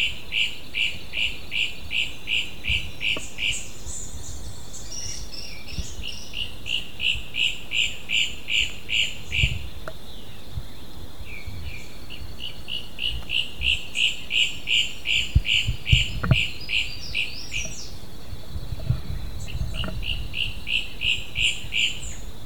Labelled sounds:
Black-billed Scythebill (Campylorhamphus falcularius)